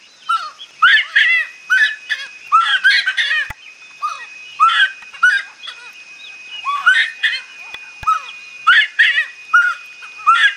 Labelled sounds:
Giant Wood Rail (Aramides ypecaha)
- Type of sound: song
- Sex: female, male
- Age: adult
- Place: Campestre de Goiás, Campestre de Goiás, Goiás, Brazil
- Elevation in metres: 650
- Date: 2021-10-18 5:44